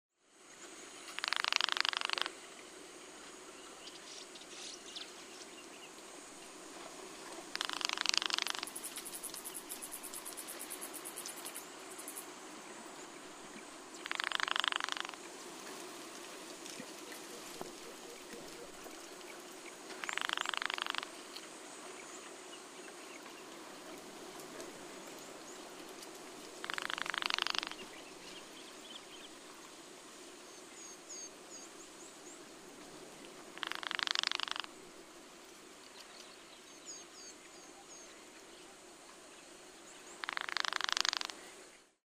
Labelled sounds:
Flappet Lark (Mirafra rufocinnamomea)
- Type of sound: wingnoise
- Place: North gate area Murchison falls NP, Uganda
- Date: 2022-06-15 17:00